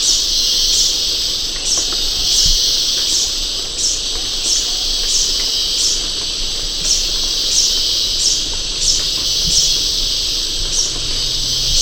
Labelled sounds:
Long-billed Hermit (Phaethornis longirostris)
- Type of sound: song